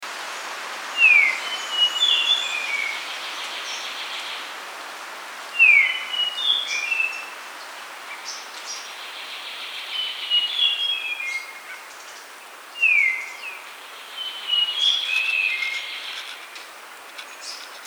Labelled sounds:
Olive-flanked Ground Robin (Cossypha anomala)
- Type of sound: song
- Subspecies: macclounii
- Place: Chowo Forest patch, Nyika NP, Zambia
- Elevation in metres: 2200
- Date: 2015-11-30 14:40